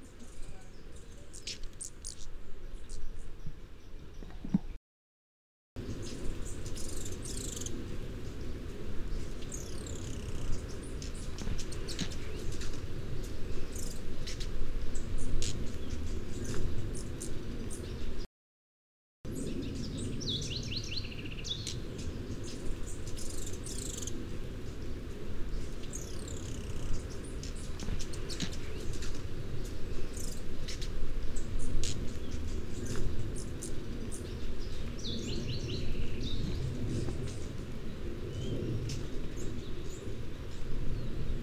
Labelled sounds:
Ruby-topaz Hummingbird (Chrysolampis mosquitus)